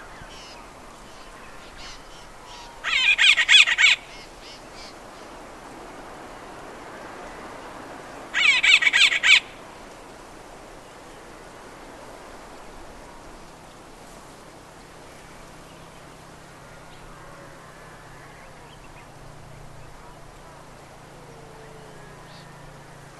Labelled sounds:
Black-lored Babbler (Turdoides sharpei)
- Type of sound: call